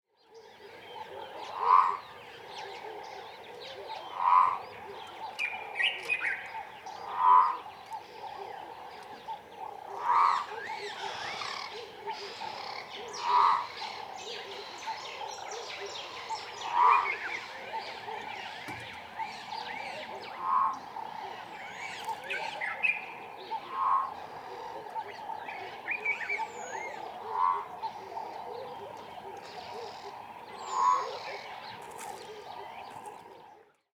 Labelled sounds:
Tropical Boubou (Laniarius major)
- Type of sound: call
- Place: Northern Tuli Game Reserve, Botswana
- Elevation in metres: 550
- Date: 2023-09-10 07:00